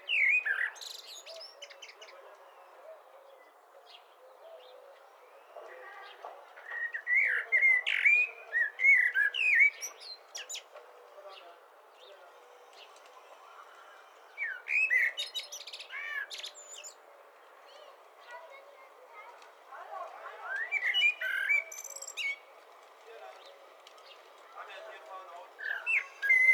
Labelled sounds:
Common Blackbird (Turdus merula)
- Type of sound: song